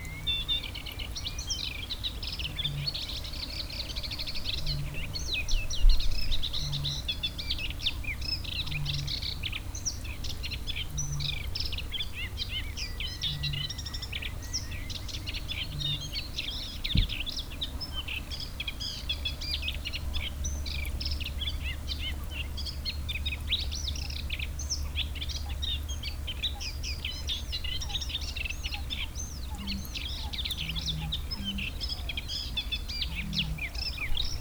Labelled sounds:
Moustached Warbler (Acrocephalus melanopogon)
- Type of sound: song